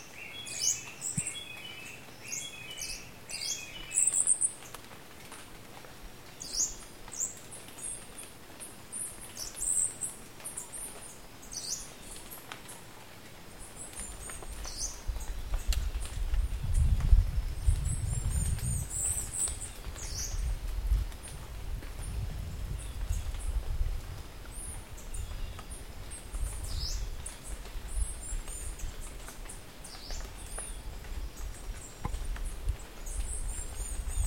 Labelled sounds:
Choco Warbler (Myiothlypis chlorophrys)